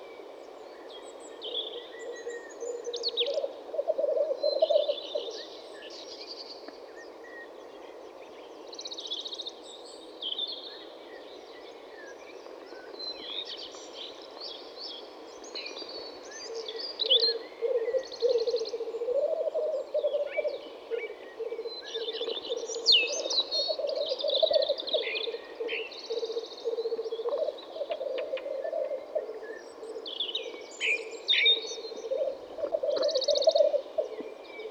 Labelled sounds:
Black Grouse (Lyrurus tetrix)
- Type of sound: song